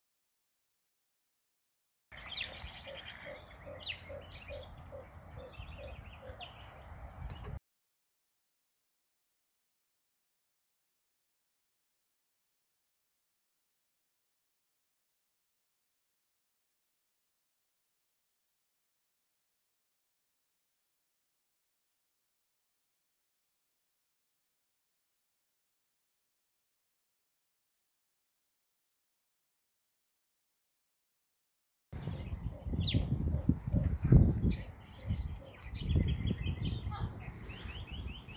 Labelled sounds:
Black-backed Bittern (Ixobrychus dubius)
- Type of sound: call
- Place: Herdsman, City of Stirling, Western Australia, Australia
- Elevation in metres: 10
- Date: 2020-10-01 18:30
- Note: Recording not modified significantly, except for some removal of background noise. Bird in dense reeds, not seen but recordist is familiar with the call. Sun had already set, getting darker